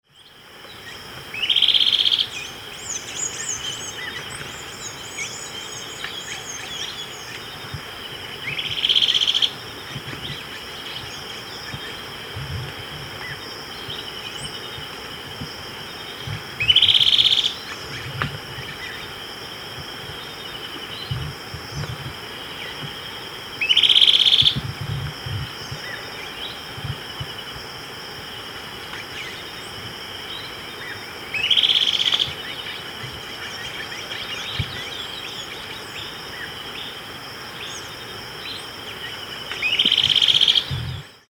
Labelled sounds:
Olive-chested Flycatcher (Myiophobus cryptoxanthus)
- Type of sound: call
- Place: Morona-Santiago: between Macas and General Proaño, Ecuador
- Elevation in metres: 1200
- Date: 1997-03-16 06:30